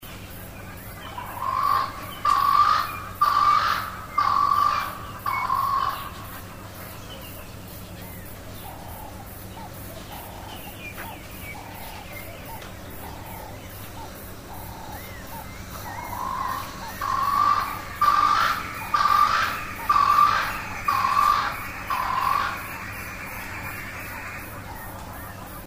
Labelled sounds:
Swainson's Spurfowl (Pternistis swainsonii)
- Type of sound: Call
- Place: South Africa Hoedspruit, South Africa
- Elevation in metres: 523
- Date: 2009-01-24 06:00